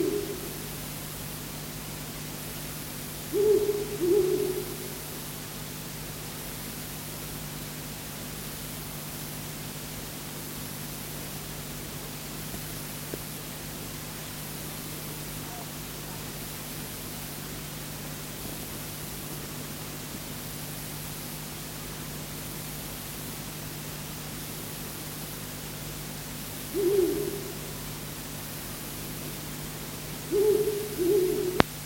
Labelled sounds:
Pere David's Owl (Strix davidi)
- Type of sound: song